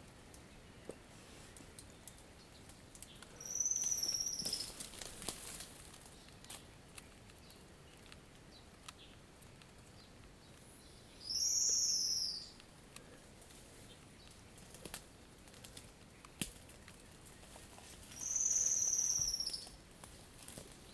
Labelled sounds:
Melanesian Thicketbird (Cincloramphus whitneyi)
- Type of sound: song